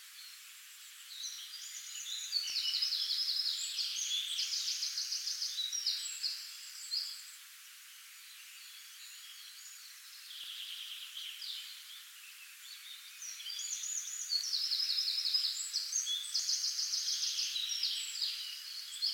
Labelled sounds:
Eurasian Wren (Troglodytes troglodytes)
- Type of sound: song